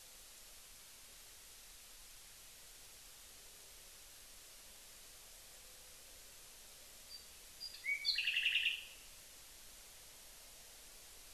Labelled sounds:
Common Nightingale (Luscinia megarhynchos)
- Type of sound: song